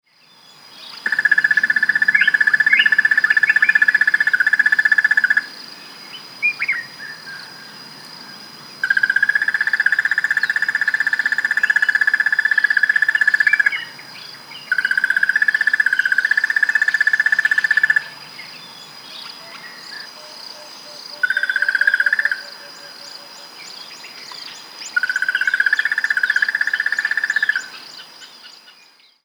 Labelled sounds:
Crested Barbet (Trachyphonus vaillantii)
- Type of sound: song
- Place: Wilge River Valley, Bronkhorstspruit, Gauteng, South Africa
- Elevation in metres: 1300
- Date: 2016-12-31 09:00
- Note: Calling loudly from a dead tree in dense woodland in a shady valley. Call has a somewhat ventriloquial effect, depending on how the bird turns its head. Perhaps also some echo from the surrounding slopes